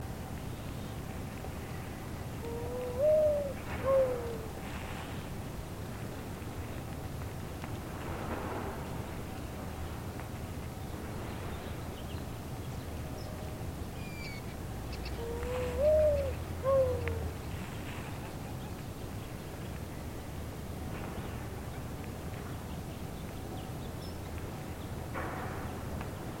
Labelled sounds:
Mourning Dove (Zenaida macroura)
- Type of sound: song
- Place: Rubio Canyon, Altadena, San Gabriel Mountains, Los Angeles County, California, United States
- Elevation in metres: 550
- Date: 2017-02-02 08:53
- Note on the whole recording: Recorded in a deep canyon at the bottom in an area of mixed chaparral, dry rocky slopes, and canyon live oak, California bay, and bigleaf maple. Edits: trimmed. Equipment: Sony PCM-M10 and a Sennheiser ME67 Machinery noise from a nearby neighborhood is also audible